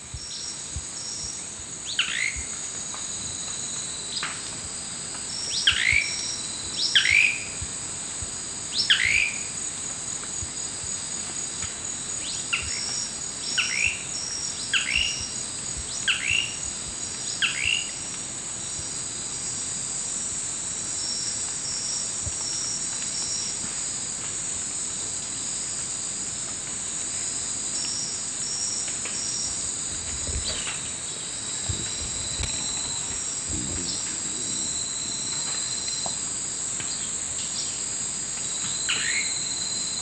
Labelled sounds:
Blue-crowned Manakin (Lepidothrix coronata)
- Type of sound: call